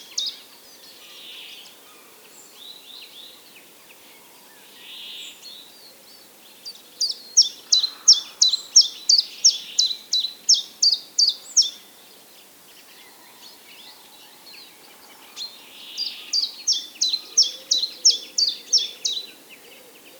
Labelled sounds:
Common Chiffchaff (Phylloscopus collybita)
- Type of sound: song